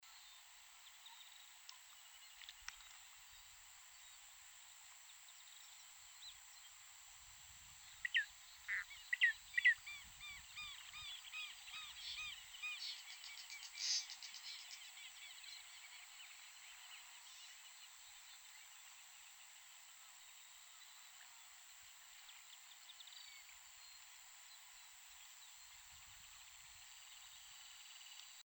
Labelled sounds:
Many-colored Rush Tyrant (Tachuris rubrigastra)
- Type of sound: call
- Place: Parque Nacional da Lagoa do Peixe, Mostardas, Rio Grande do Sul, Brazil
- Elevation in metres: 10
- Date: 2017-01-22 09:47